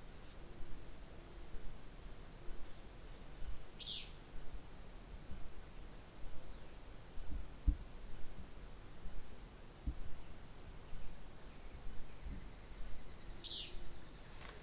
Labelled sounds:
Mountain Elaenia (Elaenia frantzii)